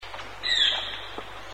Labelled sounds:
Golden-olive Woodpecker (Colaptes rubiginosus)
- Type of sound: song
- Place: Tariquia, El Cajón, Tarija, Bolivia
- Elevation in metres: 700
- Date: 2004-09-08 9:38